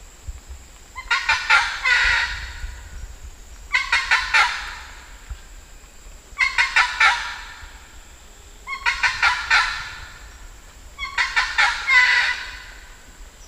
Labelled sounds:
Red-throated Caracara (Ibycter americanus)
- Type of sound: call